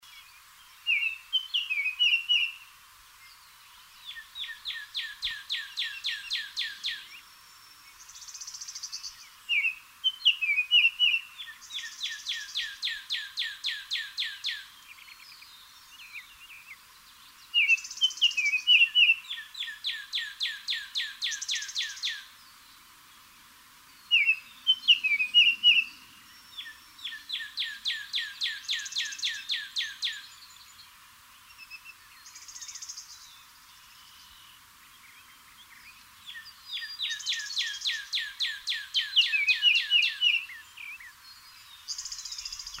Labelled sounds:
Baltimore Oriole (Icterus galbula)
- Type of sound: song
- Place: Spindletop Farm, United States
- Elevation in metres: 280
- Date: 2015-05-13 09:00